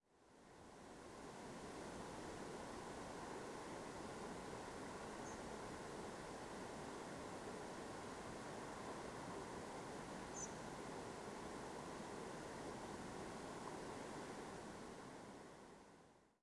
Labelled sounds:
Spotted Flycatcher (Muscicapa striata)
- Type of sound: nocturnal flight call
- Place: Hällögern; Västerbotten, Sweden
- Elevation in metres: 0
- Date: 2023-08-25 23:30